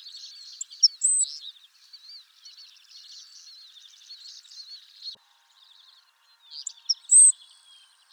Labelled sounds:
Grasshopper Sparrow (Ammodramus savannarum)
- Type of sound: song
- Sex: male
- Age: adult
- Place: Tallgrass Prairie National Preserve, Chase County, Kansas, United States
- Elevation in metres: 380
- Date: 2023-05-24 06:34
- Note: one song from the top of a short shrub in open prairie, and it took off; interval shortened at 0:05 for one more song